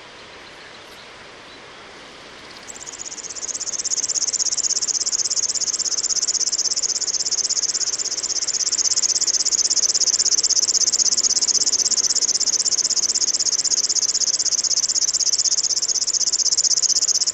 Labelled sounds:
River Warbler (Locustella fluviatilis)
- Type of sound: song